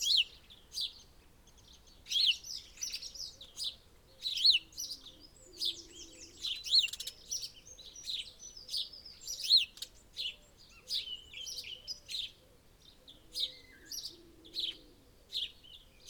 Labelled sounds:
House Sparrow (Passer domesticus)
- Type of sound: call
- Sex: female, male
- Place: Ryedale District (near Helperthorpe), North Yorkshire, England, United Kingdom
- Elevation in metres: 80
- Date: 2013-07-24 05:34